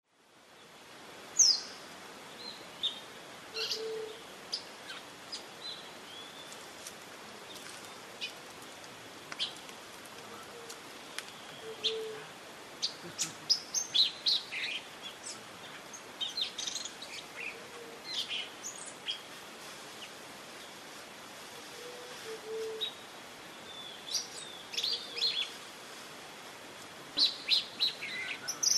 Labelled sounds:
Thick-billed Euphonia (Euphonia laniirostris)
- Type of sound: call, song
- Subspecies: hypoxantha
- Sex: female
- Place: Reserva Natural La Ceiba (Zapotillo - Loja) El Oro de Pilares, Ecuador
- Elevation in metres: 380
- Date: 2015-08-05 08:00